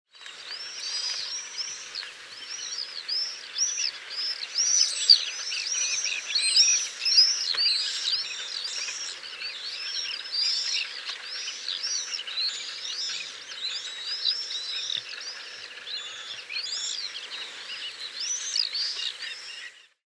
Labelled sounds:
Common Swift (Apus apus)